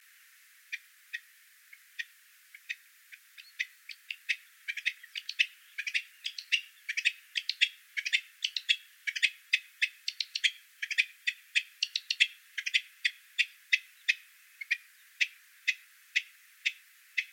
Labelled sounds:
Rock Partridge (Alectoris graeca)
- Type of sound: song
- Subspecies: saxatilis
- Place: Rüschegg, Schwarzenburg, Bern, Switzerland
- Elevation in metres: 1800
- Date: 2015-05-31 09:30